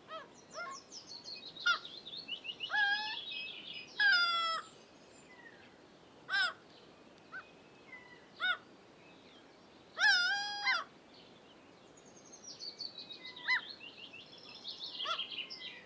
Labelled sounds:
Common Gull (Larus canus)
- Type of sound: call